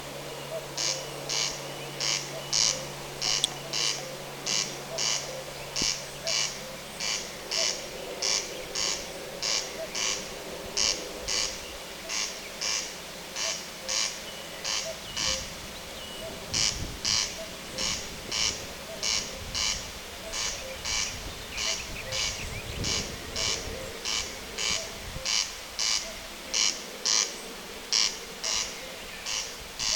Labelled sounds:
Corn Crake (Crex crex)
- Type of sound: song
- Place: Novaya Ropsha, Russian Federation
- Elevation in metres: 100
- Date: 2010-06-13 22:30